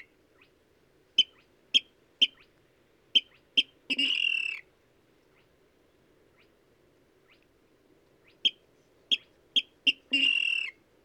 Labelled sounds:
Water Rail (Rallus aquaticus)
- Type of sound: song